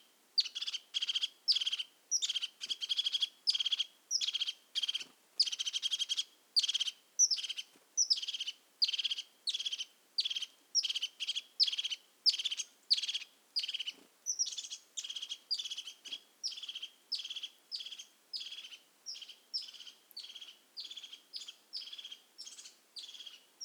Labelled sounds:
European Crested Tit (Lophophanes cristatus)